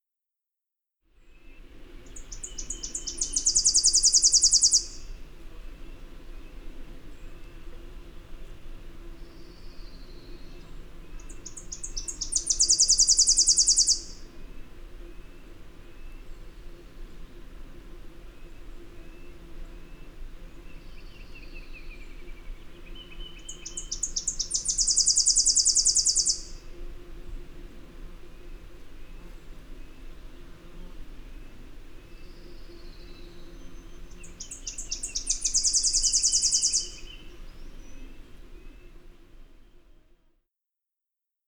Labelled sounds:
Tennessee Warbler (Leiothlypis peregrina)
- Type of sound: song
- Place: Fraser-Fort George C (near Prince George), Fraser-Fort George, British Columbia, Canada
- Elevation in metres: 750
- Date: 2018-05-21 17:00
- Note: Recording made at the edge of a cut block - the bird was high in an Aspen. Bird was in continuous motion calling intermittently. Lots of wind rustling the leaves